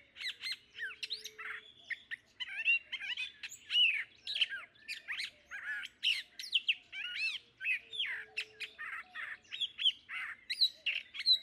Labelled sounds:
Long-billed Thrasher (Toxostoma longirostre)
- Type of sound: song